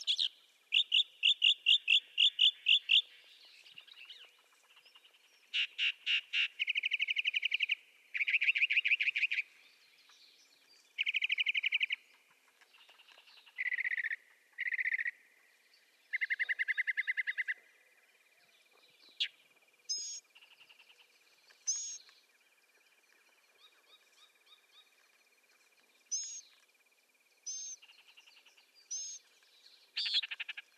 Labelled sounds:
Northern Mockingbird (Mimus polyglottos)
- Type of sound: song